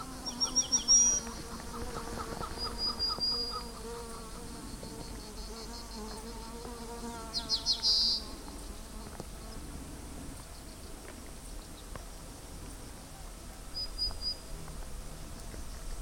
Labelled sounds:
Cretzschmar's Bunting (Emberiza caesia)
- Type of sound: song
- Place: Argaka Dam, Cyprus
- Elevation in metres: 120
- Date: 2018-06-03 08:00